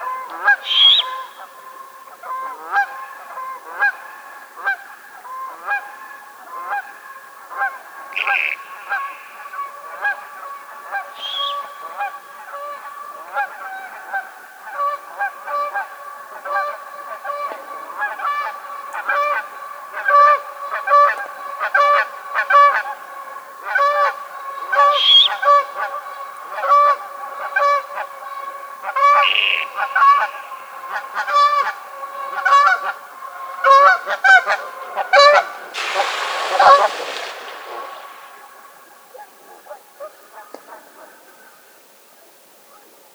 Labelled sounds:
Canada Goose (Branta canadensis)
- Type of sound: flight call